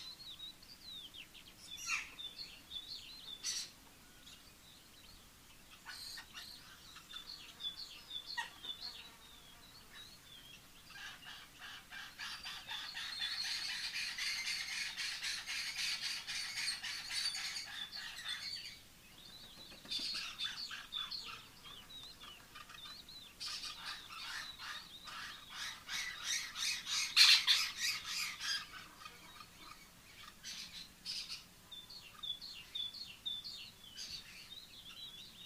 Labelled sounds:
Lesser Kestrel (Falco naumanni)